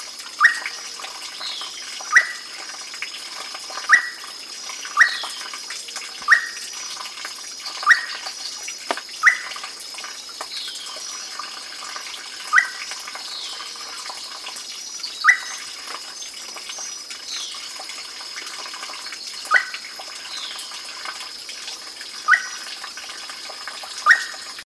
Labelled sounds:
Short-tailed Antthrush (Chamaeza campanisona)
- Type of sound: call